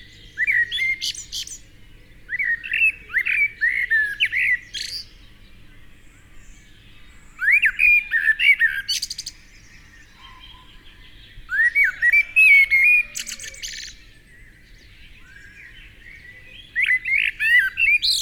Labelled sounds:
Common Blackbird (Turdus merula)
- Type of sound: song